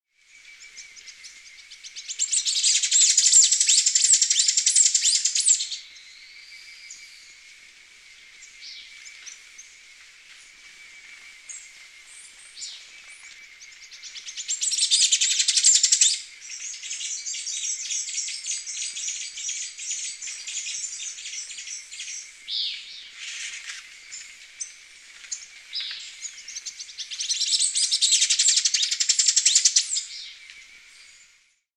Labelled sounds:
Oleaginous Hemispingus (Sphenopsis frontalis)
- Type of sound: duet
- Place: Colonia Tovar area, Aragua, Venezuela
- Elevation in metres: 1800
- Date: 1997-03-01 07:00
- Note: ID certainty 100%. (Archiv. tape 53 side B track 6 seq. A)